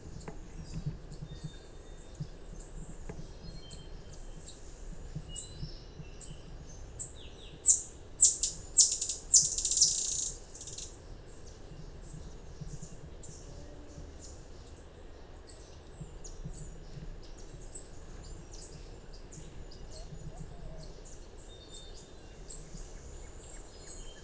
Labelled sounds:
Dusky Bush Tanager (Chlorospingus semifuscus)
- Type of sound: song
- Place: Nanegalito (near Tandayapa), Distrito Metropolitano de Quito, Pichincha, Ecuador
- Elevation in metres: 1900
- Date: 2022-09-17 14:00
- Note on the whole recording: The bird was singing from the mid-canopy of dense habitat composed of shrubs, vines, and trees. Hummingbirds, Russet-crowned Warblers, Flycatchers, and Tanagers nearby. Overcast - cloud forest clouds creeping in over the mountain